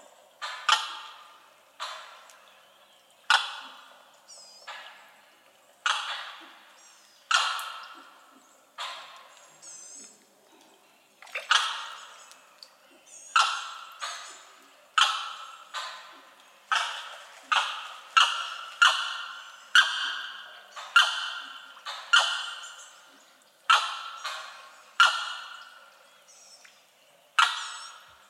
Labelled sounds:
Limpkin (Aramus guarauna)
- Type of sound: call